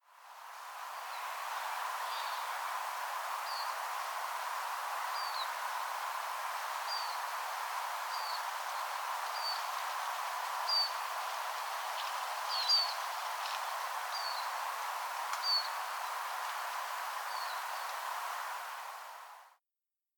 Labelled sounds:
Eurasian Siskin (Spinus spinus)
- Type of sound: flight call
- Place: Stockholm, Stockholm Municipality, Stockholms län, Sweden
- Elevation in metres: 40
- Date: 2020-08-11 04:30